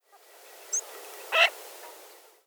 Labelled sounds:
Yellow-billed Teal (Anas flavirostris)
- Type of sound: call
- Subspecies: oxyptera
- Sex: female, male
- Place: Parinacota, XV Region, Chile
- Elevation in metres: 4400
- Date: 2019-08-03 08:00